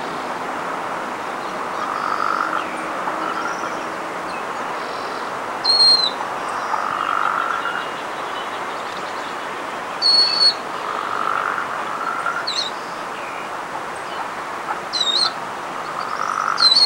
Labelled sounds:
Ecuadorian Rail (Rallus aequatorialis)
- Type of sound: call